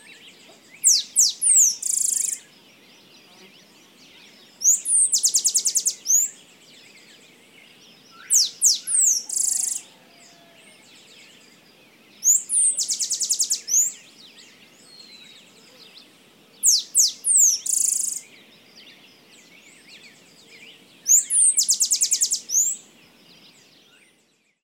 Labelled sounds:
Black-capped Sparrow (Arremon abeillei)
- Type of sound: song